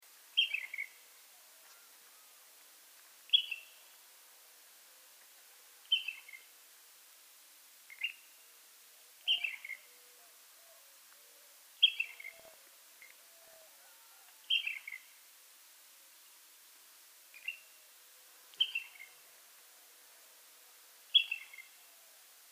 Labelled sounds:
Ash-throated Flycatcher (Myiarchus cinerascens)
- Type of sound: dawn song
- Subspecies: cinerascens
- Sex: male
- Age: adult
- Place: Zona de Restauración Laguna Grande, Baja California, Mexico
- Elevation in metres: 10
- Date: 2021-05-21 04:56
- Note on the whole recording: from salt cedars along the irrigation canal